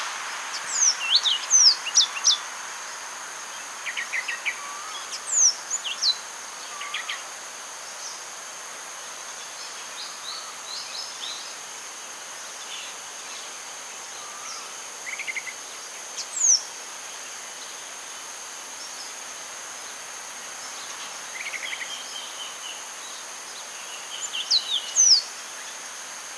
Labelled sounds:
Yellow-fronted Canary (Crithagra mozambica)
- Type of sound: song
- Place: Marina Boulevard, Singapore
- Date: 2021-12-18 07:43